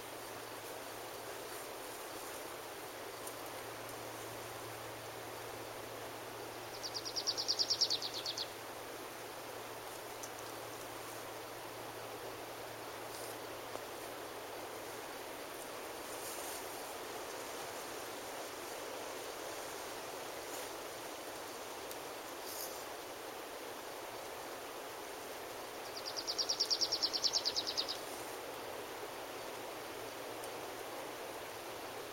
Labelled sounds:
Tree Pipit (Anthus trivialis)
- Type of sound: song